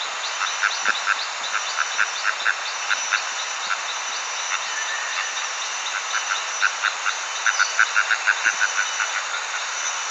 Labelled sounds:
Oriental Darter (Anhinga melanogaster)
- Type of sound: flight call
- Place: Hindhede Park, Singapore
- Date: 2022-01-11 10:01